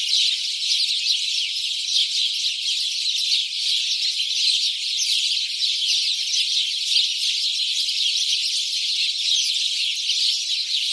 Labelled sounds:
House Sparrow (Passer domesticus)
- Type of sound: song